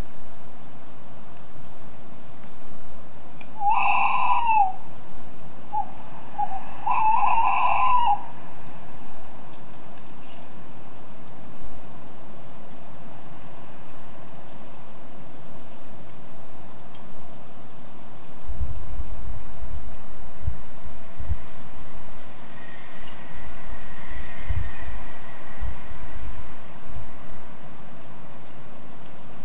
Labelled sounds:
Tawny Owl (Strix aluco)